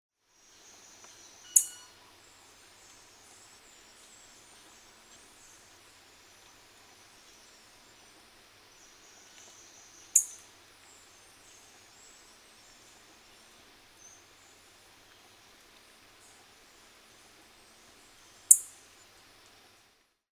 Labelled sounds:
Orange-billed Sparrow (Arremon aurantiirostris)
- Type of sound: call
- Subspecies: occidentalis
- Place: Milpe, Pichincha, Ecuador
- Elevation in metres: 1100
- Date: 2012-01-17 9:50